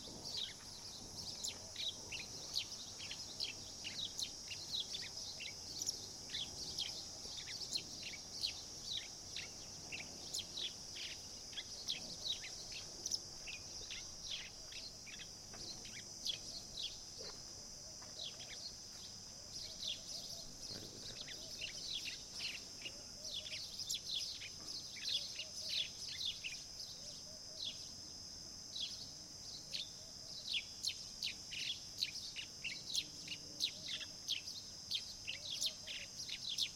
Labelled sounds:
Yellow-throated Sparrow (Gymnoris xanthocollis)
- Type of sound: song